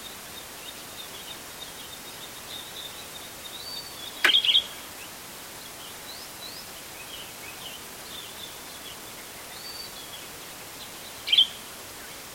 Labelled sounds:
Yellow-throated Bush Sparrow (Gymnoris superciliaris)
- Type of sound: call